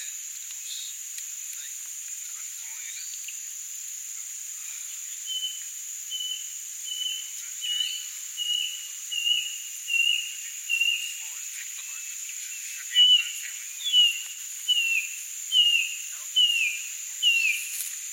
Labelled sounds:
Brush Cuckoo (Cacomantis variolosus)
- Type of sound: song
- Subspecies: oreophilus
- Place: Boys Town Road, Kiunga, Western Province, Papua New Guinea
- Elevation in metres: 50
- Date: 2019-09-08 10:00
- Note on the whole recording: Calls from single individual about 15 meters high in nearby tree